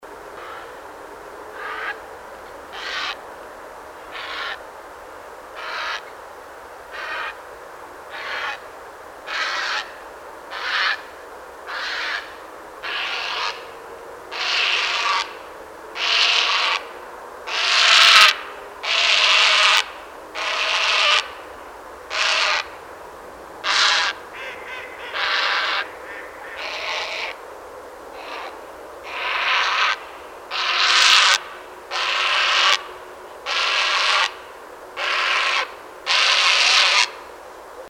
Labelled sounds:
Grey Heron (Ardea cinerea)
- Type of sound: call
- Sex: male
- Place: Raszyn (near Falenty), Pruszków County, Mazowieckie, Poland
- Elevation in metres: 110
- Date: 2012-11-25 16:00
- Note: adult bird scared by something and sitting on the tree from 29s